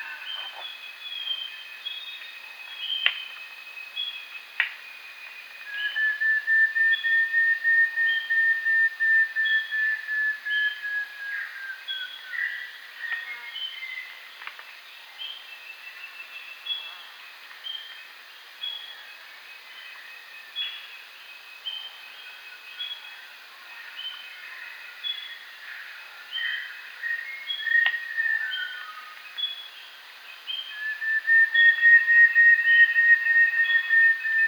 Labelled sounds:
Chocolate-backed Kingfisher (Halcyon badia)
- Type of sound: song